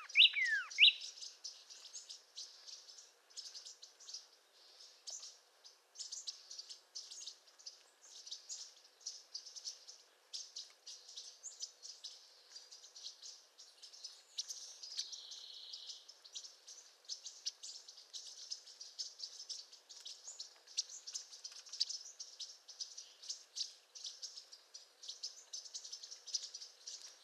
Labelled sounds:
Northern Cardinal (Cardinalis cardinalis)
- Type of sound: song